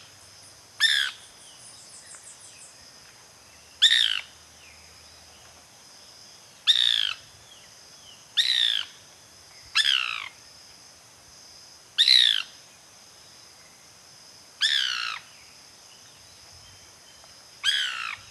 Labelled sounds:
White Woodpecker (Melanerpes candidus)
- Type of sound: call